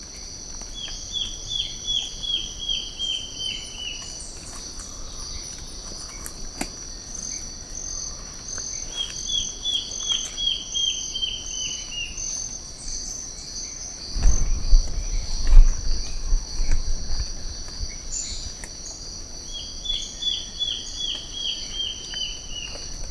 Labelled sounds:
Black-faced Antbird (Myrmoborus myotherinus)
- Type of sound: song
- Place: Amazonia Lodge, Alto Madre de Dios, Peru
- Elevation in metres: 480
- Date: 2012-09-13 09:30
- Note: Singing from inside mature forest. Does not sound right for Sooty Antbird. Reminds me somewhat of Slate-colored Antbird but that species is not supposed to be here?